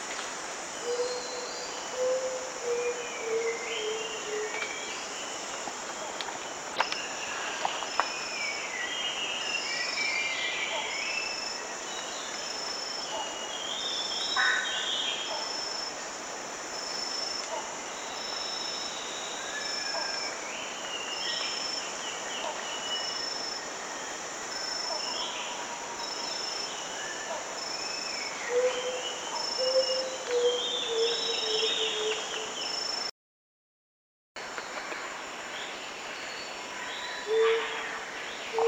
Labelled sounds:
Short-toed Coucal (Centropus rectunguis)
- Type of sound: song
- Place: Sabah: "Borneo Rainforest Lodge", 64 km W Lahad Datu, Borneo, Malaysia
- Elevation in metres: 290
- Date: 1996-07-31
- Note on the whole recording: Ref.: Borneo2: 21:30-22:42, 24:46-25:39